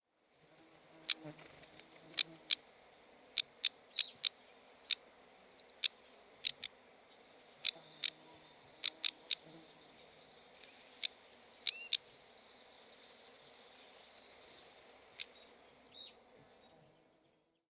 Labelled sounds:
Black-browed Reed Warbler (Acrocephalus bistrigiceps)
- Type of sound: call
- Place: Muraviovka Park, Russian Federation
- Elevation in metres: 120
- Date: 2016-06-19 13:53